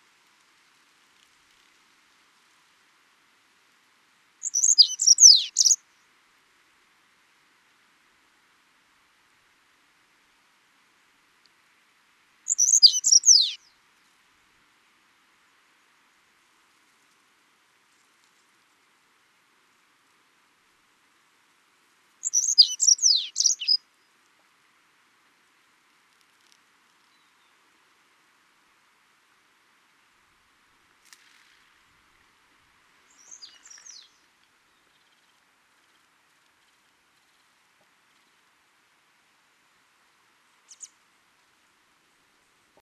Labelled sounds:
Hellmayr's Pipit (Anthus hellmayri)
- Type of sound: song